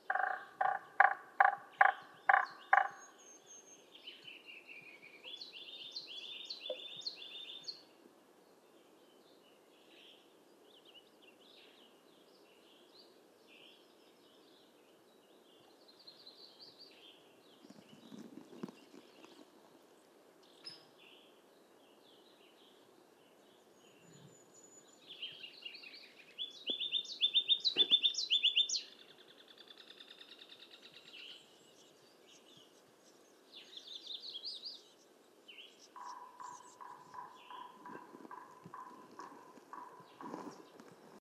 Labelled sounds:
Williamson's Sapsucker (Sphyrapicus thyroideus)